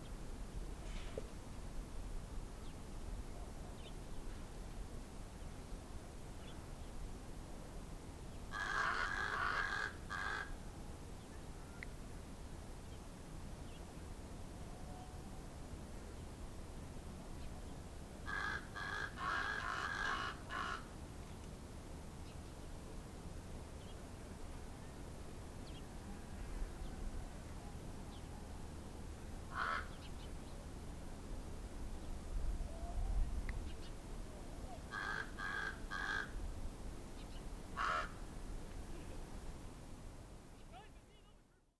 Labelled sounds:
Brown-necked Raven (Corvus ruficollis)